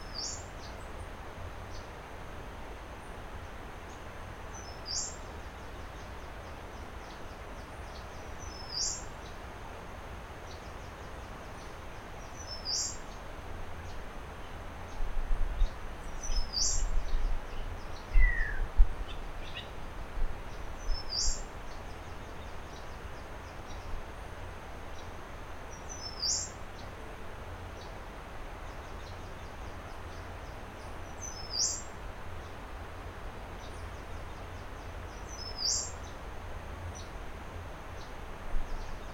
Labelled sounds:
Canebrake Wren (Cantorchilus zeledoni)
- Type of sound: masl approx song